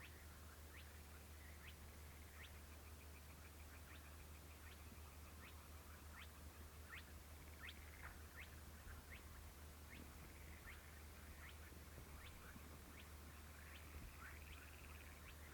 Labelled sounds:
Spotted Crake (Porzana porzana)
- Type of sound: song